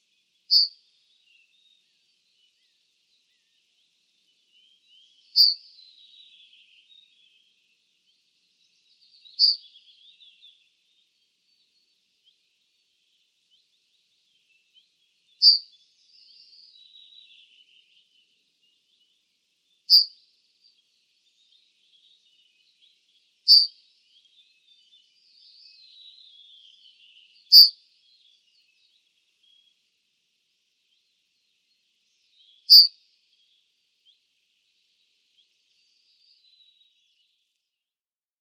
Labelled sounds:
Yellowhammer (Emberiza citrinella)
- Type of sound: call